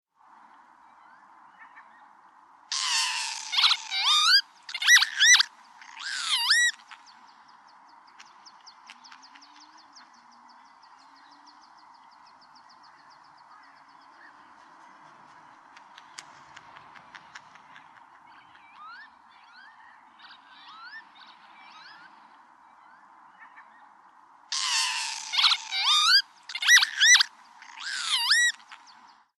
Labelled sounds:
Northern Lapwing (Vanellus vanellus)
- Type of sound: song
- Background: (Achtergrond: Graspieper)
- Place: Uitkerkse polders, West-Vlaanderen, Belgium
- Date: 2007-03-25 08:35